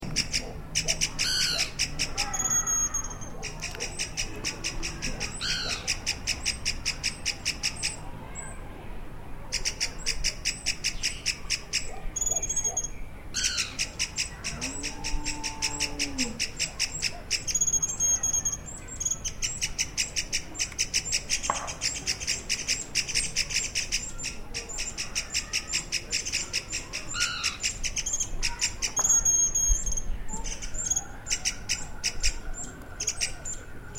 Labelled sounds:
Rufous Sibia (Heterophasia capistrata)
- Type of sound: call
- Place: Sarahan, Shimla, Himachal Pradesh, India
- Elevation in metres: 2200
- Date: 2012-12-28 17:00